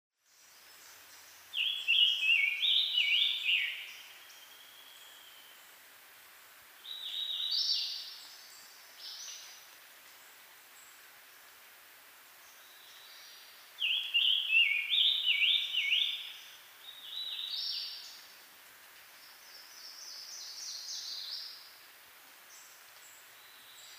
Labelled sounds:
Scarlet Tanager (Piranga olivacea)
- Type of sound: call, song
- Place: Great Smoky Mountains National Park, Rich Mountain Road, Blount County, Tennessee, United States
- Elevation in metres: 650
- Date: 2015-06-09 06:11